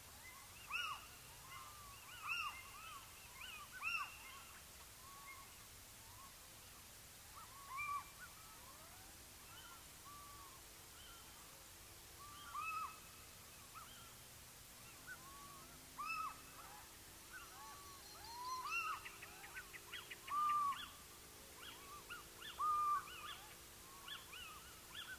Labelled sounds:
Little Owl (Athene noctua)